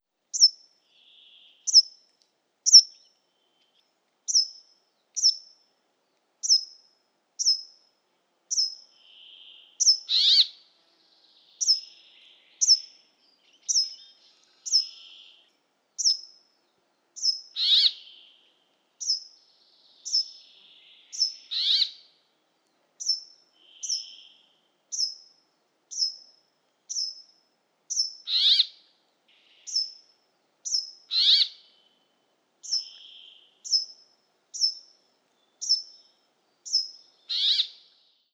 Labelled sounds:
Brambling (Fringilla montifringilla)
- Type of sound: alarm call, call
- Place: Styggrubba, Vilhelmina Municipality, Västerbottens län, Sweden
- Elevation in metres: 550
- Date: 2022-06-08 17:00